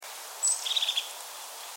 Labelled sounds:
European Crested Tit (Lophophanes cristatus)
- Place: Boswachterij Gees, Netherlands
- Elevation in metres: 0
- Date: 2010-11-19